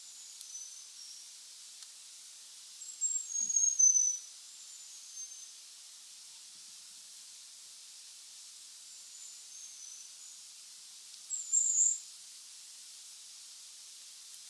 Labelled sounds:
Small Niltava (Niltava macgrigoriae)
- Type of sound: song